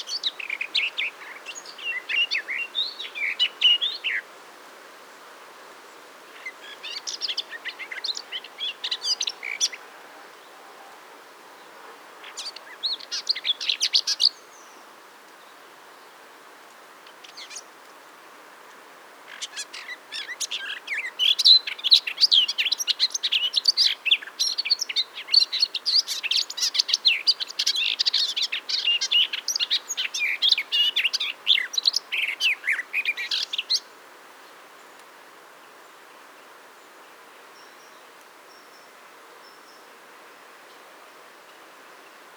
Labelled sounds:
Garden Warbler (Sylvia borin)
- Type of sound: song